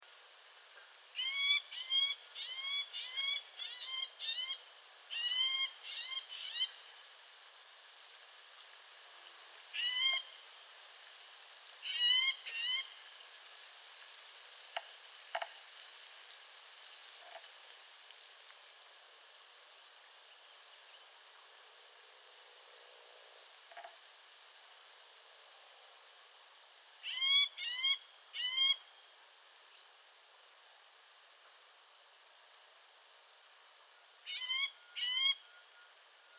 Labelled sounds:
Loggerhead Shrike (Lanius ludovicianus)
- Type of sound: call
- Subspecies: excubitorides
- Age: adult
- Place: San Bernardino National Wildlife Refuge, Cochise County, Arizona, United States
- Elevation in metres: 1100
- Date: 2020-08-21 09:38
- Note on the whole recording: 20 m up in the canopy of a cottonwood tree (hence much wind in the leaves at times); wintering bird (non-breeding location anyway); different from recorded earlier; mostly whine series, one rasp series